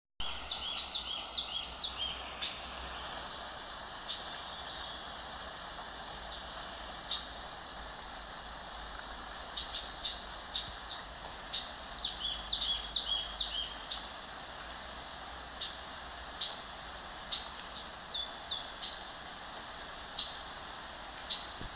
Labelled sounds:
Dusky-blue Flycatcher (Muscicapa comitata)
- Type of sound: Ploceus nigricollis, alarm call
- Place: Parc National de la Forêt du Banco, Abidjan, Ivory Coast
- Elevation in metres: 30
- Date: 2020-06-21 11:00